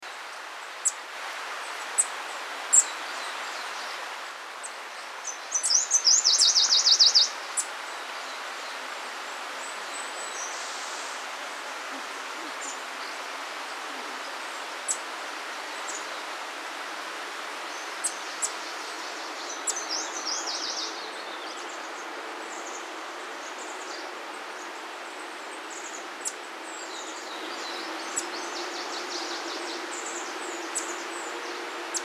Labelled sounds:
Pere David's Tit (Poecile davidi)
- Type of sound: call
- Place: Below Long Lake, Jiuzhaigou National Park, Sichuan, China
- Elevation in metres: 3000
- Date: 2013-06-05 10:08
- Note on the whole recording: High-pitched calls throughout this cut were made by the tit